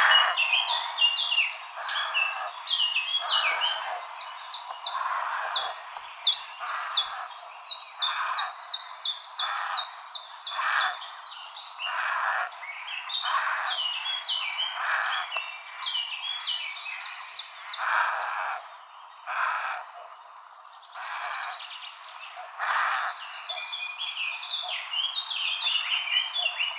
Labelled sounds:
Grey Heron (Ardea cinerea)
- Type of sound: call